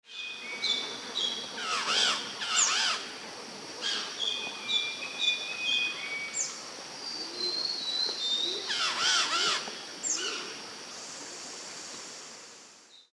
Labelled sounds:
Stout-billed Cuckooshrike (Coracina caeruleogrisea)
- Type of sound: song?
- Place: Usage headwaters, West Sepik Province, Papua New Guinea
- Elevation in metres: 975
- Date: 2009-12-10 08:30